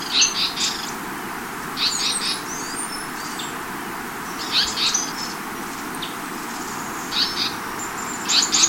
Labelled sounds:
Amur Paradise Flycatcher (Terpsiphone incei)
- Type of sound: call
- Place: Balang Shan Road, Wolong, Sichuan, China
- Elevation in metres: 3600
- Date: 2016-06-04 10:30